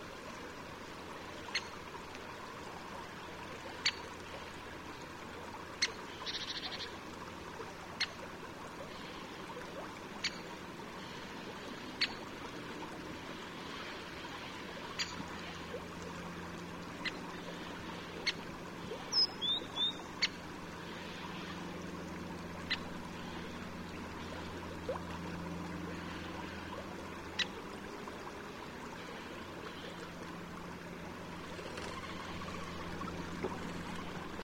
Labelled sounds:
Great Spotted Woodpecker (Dendrocopos major)